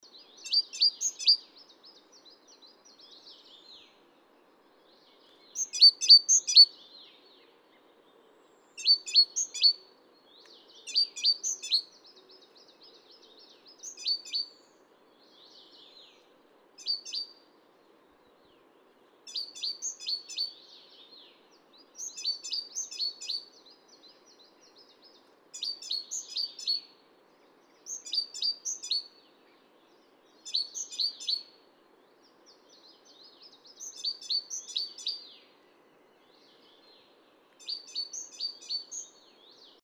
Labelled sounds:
Great Tit (Parus major)
- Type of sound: song
- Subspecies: major
- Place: Wostok, Kazakhstan
- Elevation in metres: 700
- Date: 2011-05-16 07:32